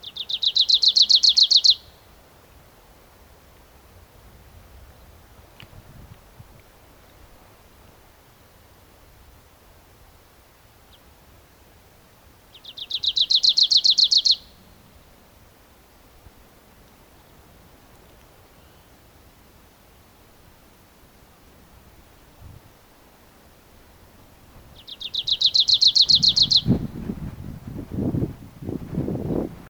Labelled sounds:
Grace's Warbler (Setophaga graciae)
- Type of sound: song